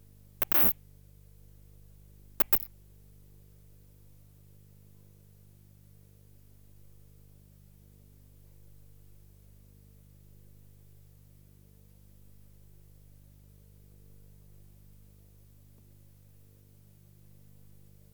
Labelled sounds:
Cyprian Plump Bush-cricket (Isophya mavromoustakisi)
- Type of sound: calling song